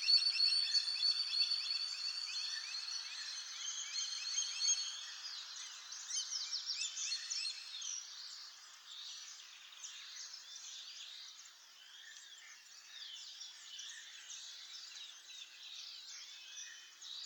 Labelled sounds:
Common Black Hawk (Buteogallus anthracinus)
- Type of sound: song